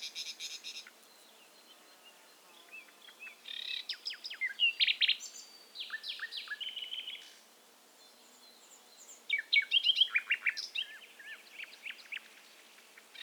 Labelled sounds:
Common Nightingale (Luscinia megarhynchos)
- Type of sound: song